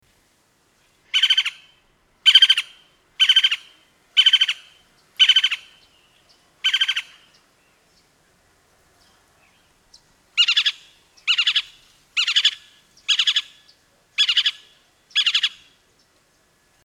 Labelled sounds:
Golden-cheeked Woodpecker (Melanerpes chrysogenys)
- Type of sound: call
- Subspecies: flavinuchus
- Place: Parque Eco-arqueologico Copalita, La Crucecita, Oaxaca, Mexico
- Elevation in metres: 10
- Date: 2013-04-05 17:20
- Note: natural vocalization; calls from a male bird perched on a utility pole in a parking lot surrounded by tall, dense thornscrub